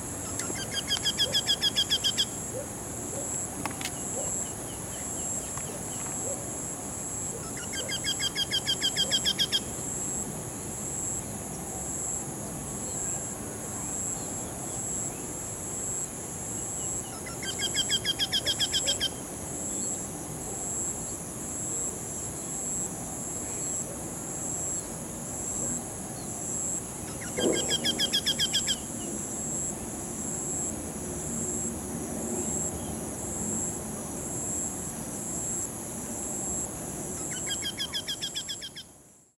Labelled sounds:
Eurasian Wryneck (Jynx torquilla)
- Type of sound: song